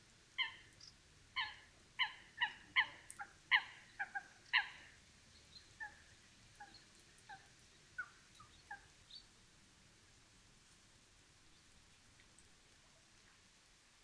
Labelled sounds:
Eurasian Coot (Fulica atra)
- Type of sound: call
- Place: Dongtan Nature Reserve, Chongming Island, Shanghai, China
- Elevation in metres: 0
- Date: 2023-12-05 10:10